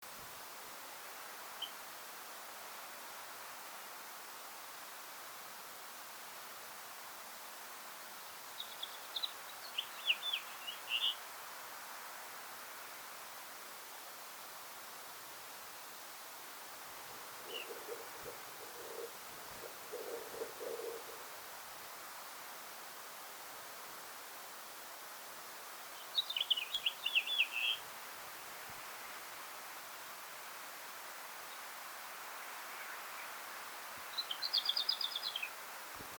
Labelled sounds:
House Finch (Haemorhous mexicanus)
- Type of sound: song
- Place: Opal City, Crooked River National Grasslands, Jefferson County, Oregon, United States
- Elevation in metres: 950
- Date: 2018-06-09 14:09